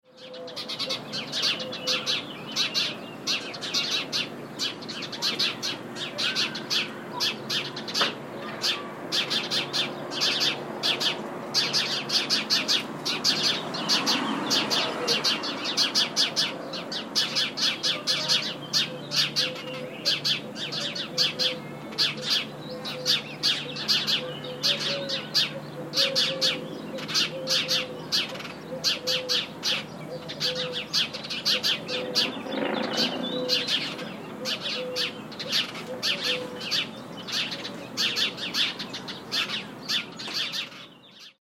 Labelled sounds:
House Sparrow (Passer domesticus)
- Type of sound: alarm call
- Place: A Braña, Vilanova de Arousa, Pontevedra, Galicia, Spain
- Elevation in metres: 0
- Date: 2020-07-17 17:00